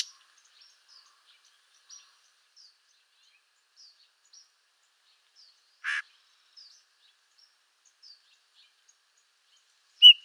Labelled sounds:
Yellow-breasted Chat (Icteria virens)
- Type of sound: song